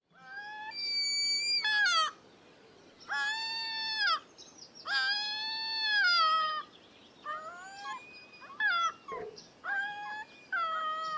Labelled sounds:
Common Gull (Larus canus)
- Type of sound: call
- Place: Matsalu National Park, Ridala Parish, Läänemaa, Estonia
- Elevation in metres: 0
- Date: 2021-05-18 10:00
- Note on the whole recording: Wailing, cackling and other calls at a nest site. HPF NR